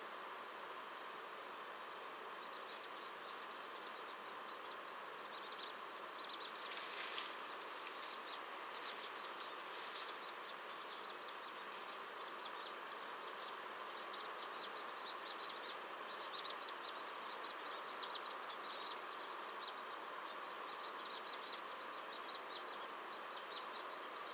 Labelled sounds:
Wood Sandpiper (Tringa glareola)
- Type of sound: nocturnal flight call
- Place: Plaça Vila VNG - Catalunya, Spain
- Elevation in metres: 20
- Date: 2021-04-08 03:24
- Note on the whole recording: Is this a flock of Tringa glareola ( wood sandpiper)?